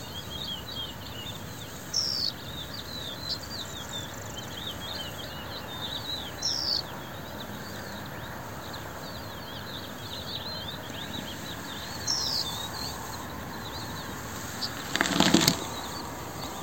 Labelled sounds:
Crested Lark (Galerida cristata)